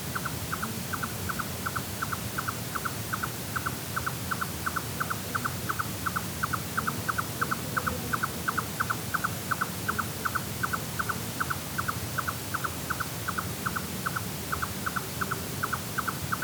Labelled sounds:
Red-necked Nightjar (Caprimulgus ruficollis)
- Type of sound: song